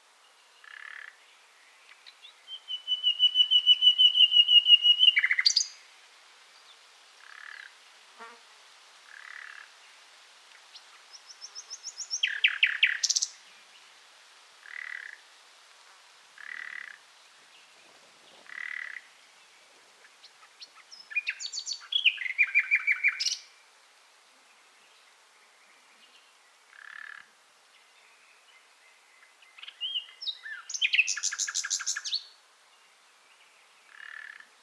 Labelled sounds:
Common Nightingale (Luscinia megarhynchos)